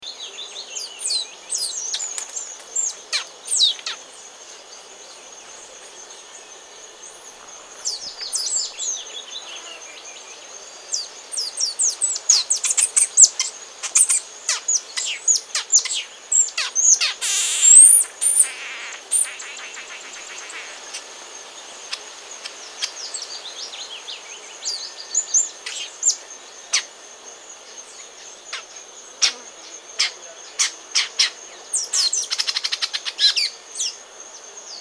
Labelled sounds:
Southern Brown-throated Weaver (Ploceus xanthopterus)
- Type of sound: song
- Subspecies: xanthopterus
- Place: Mvuu, Liwonde, Malawi
- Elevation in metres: 480
- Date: 2015-12-07 08:36